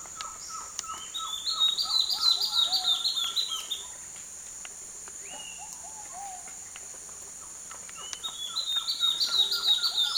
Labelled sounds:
Spot-backed Antbird (Hylophylax naevius)
- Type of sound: song